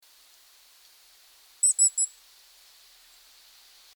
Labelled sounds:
Willow Tit (Poecile montanus)
- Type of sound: alarm call
- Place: Kurjenrahka NP, Åbo, Southwest Finland, Finland
- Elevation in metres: 80
- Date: 2017-08-24